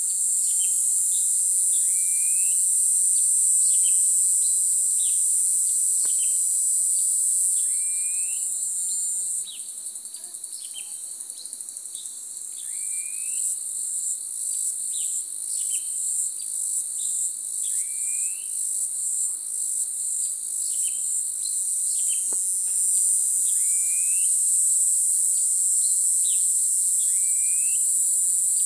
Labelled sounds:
Black Bulbul (Hypsipetes leucocephalus)
- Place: Dongshan Township, Yilan County, Taiwan Province, Taiwan
- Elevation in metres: 50
- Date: 2017-06-25 12:00